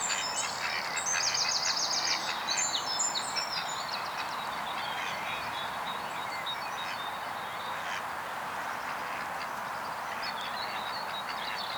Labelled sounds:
Mallard (Anas platyrhynchos)
- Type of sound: call